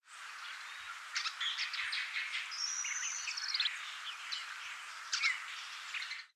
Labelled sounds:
Grey-and-white Tyrannulet (Pseudelaenia leucospodia)
- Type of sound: call
- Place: Bosque Pomac, Lambayeque, Peru
- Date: 2007-12-24 11:00
- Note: ID certainty 100%. (Archiv. tape 521 side A track 42 seq. A)